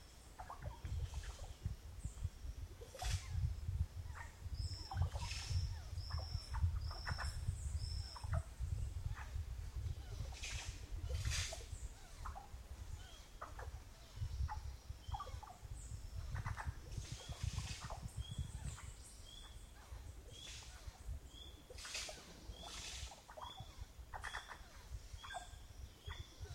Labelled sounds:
Chestnut-headed Oropendola (Psarocolius wagleri)
- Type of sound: call